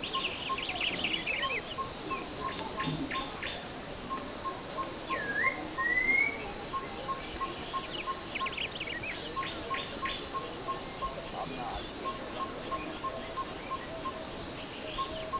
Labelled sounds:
Tanzanian Illadopsis (Illadopsis distans)
- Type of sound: song